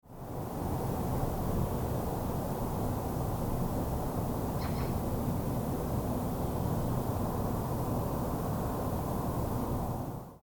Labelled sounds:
Fieldfare (Turdus pilaris)
- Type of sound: nocturnal flight call
- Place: Pihlajamäki, Helsinki, Uusimaa, Finland
- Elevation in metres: 40
- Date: 2020-04-19 01:58